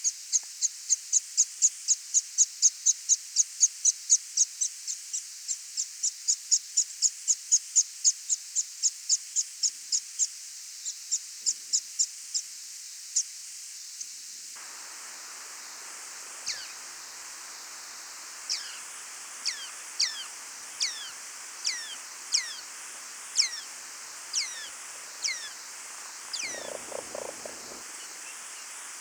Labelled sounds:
Long-tailed Reed Finch (Donacospiza albifrons)